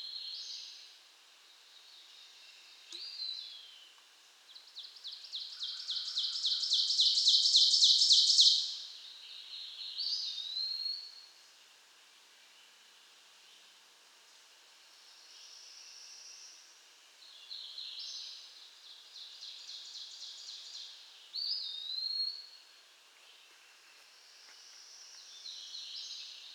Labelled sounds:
Ovenbird (Seiurus aurocapilla)
- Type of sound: song